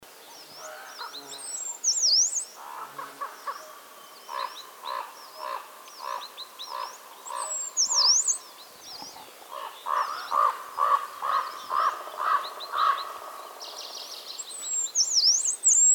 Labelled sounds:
Yellow-browed Warbler (Phylloscopus inornatus)
- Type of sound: song
- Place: Mongonmorit, Tov, Mongolia
- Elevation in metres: 2000
- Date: 2018-06-08 08:11